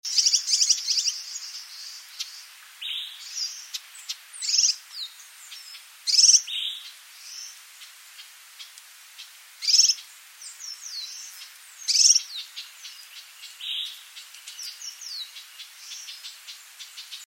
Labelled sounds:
Collared Sunbird (Hedydipna collaris)
- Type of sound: call
- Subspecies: zuluensis
- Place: Karkloof Nature Reserve, South Africa
- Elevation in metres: 900
- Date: 2010-06-06 10:53